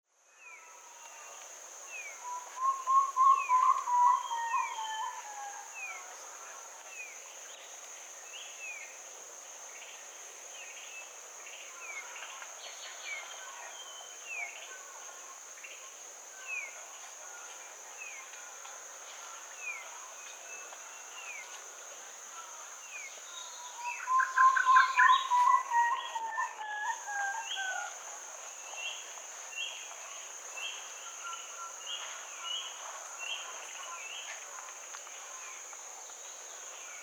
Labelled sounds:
Red-billed Dwarf Hornbill (Lophoceros camurus)
- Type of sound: call
- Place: Sempaya, Semuliki National Park, Bundibugyo, Western Region, Uganda
- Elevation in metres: 700
- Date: 2015-03-08 09:53